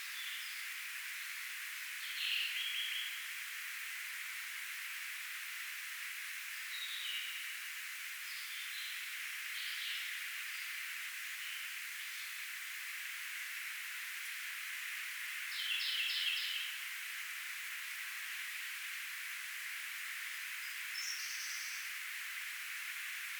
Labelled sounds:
Siberian Blue Robin (Larvivora cyane)
- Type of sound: song